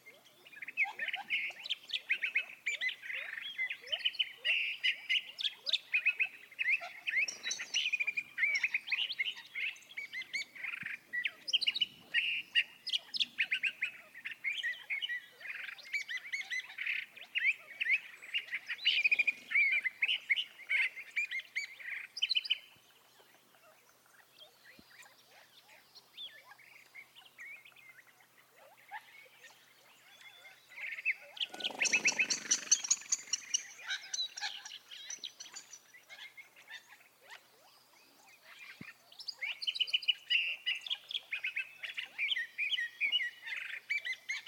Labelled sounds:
Curve-billed Thrasher (Toxostoma curvirostre)
- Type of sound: song